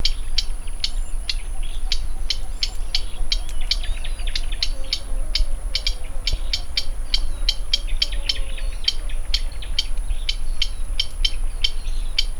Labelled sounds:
Malagasy Brush Warbler (Nesillas typica)
- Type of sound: song
- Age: adult
- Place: Ampijoroa Station, Ankarafonsika NP, Mahajanga Prov., Madagascar
- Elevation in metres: 70
- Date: 2020-12-20 11:40